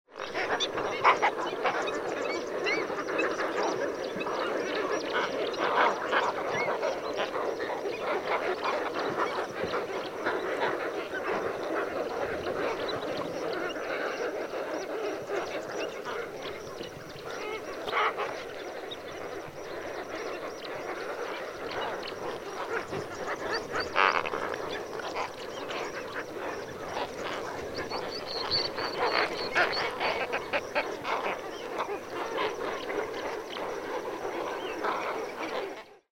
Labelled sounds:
Lesser Flamingo (Phoeniconaias minor)
- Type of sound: call
- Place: Arusha National Park, Arusha, Tanzania
- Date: 2019-11-08 12:30